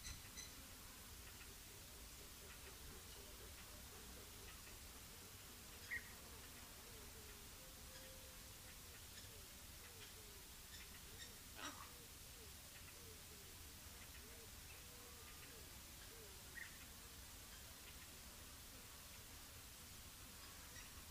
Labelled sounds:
Common Kestrel (Falco tinnunculus)